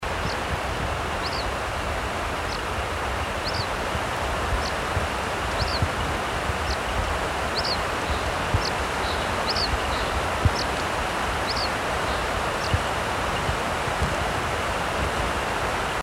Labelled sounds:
Rufous-breasted Chat-Tyrant (Ochthoeca rufipectoralis)
- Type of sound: dawn song
- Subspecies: obfuscata
- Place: Pichincha: sw-slope of Volcán Corazon, Ecuador
- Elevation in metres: 3300
- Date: 1995-01-20 18:50